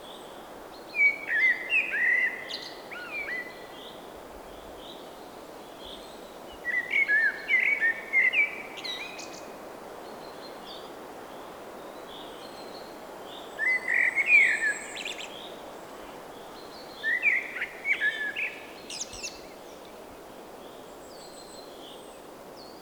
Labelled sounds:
Common Blackbird (Turdus merula)
- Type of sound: song